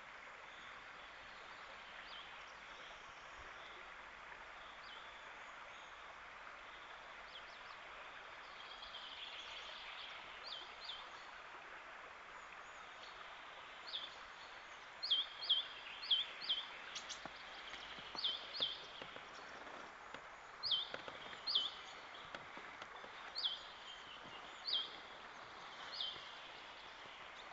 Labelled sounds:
Great Tit (Parus major)
- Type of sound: call